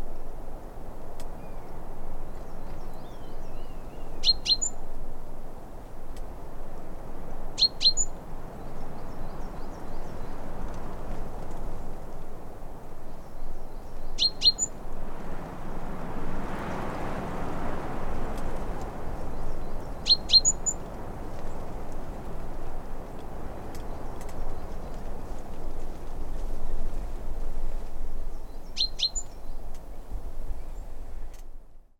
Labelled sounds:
Great Tit (Parus major)
- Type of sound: call